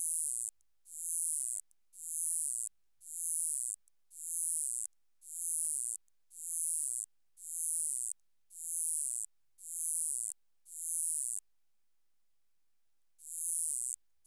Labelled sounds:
Rough Saddle Bush-cricket (Uromenus rugosicollis)
- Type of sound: calling song